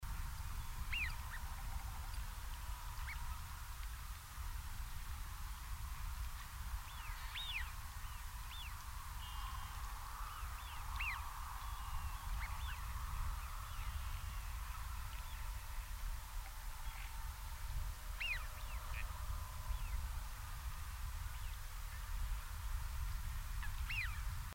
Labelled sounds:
Eurasian Wigeon (Mareca penelope)
- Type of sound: call
- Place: Speichersee, Oberbayern, Bayern, Germany
- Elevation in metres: 500
- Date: 2017-02-06 13:00